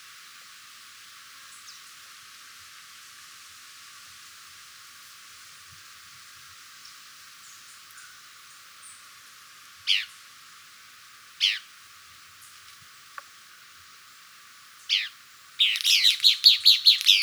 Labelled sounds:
Three-striped Flycatcher (Conopias trivirgatus)
- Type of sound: song